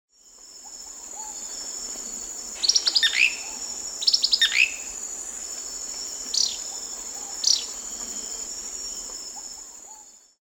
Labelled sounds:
Blue-crowned Manakin (Lepidothrix coronata)
- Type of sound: call, song
- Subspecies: minuscula
- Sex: male
- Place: Esmeraldas: Playa de Oro, village and vicinity, Río Santiago, Ecuador
- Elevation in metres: 80
- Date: 1997-11-26